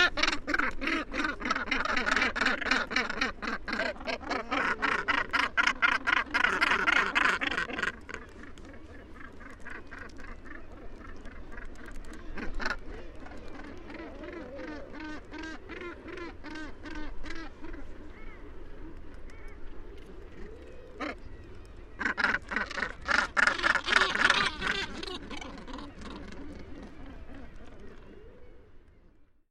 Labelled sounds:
Northern Gannet (Morus bassanus)
- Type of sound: call